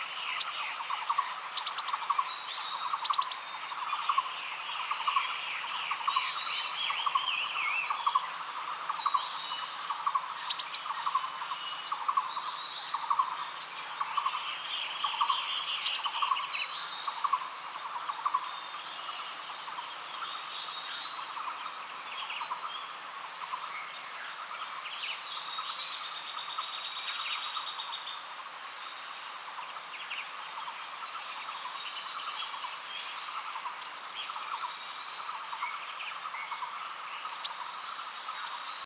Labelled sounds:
Black-throated Sunbird (Aethopyga saturata)
- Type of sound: call